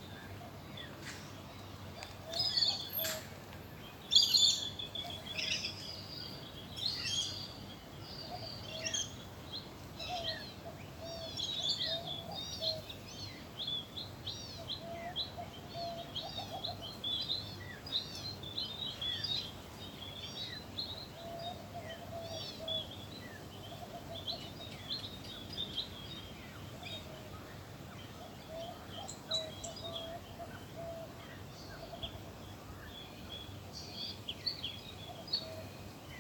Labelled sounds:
Chestnut-breasted Mannikin (Lonchura castaneothorax)
- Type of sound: song